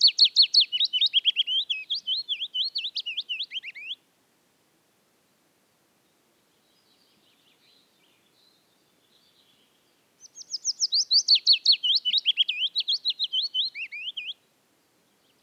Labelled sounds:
Willow Warbler (Phylloscopus trochilus)
- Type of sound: song